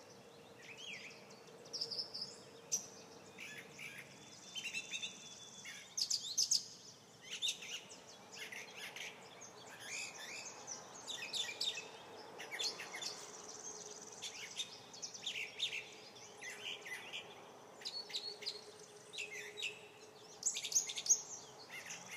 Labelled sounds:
Brown Thrasher (Toxostoma rufum)
- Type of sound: song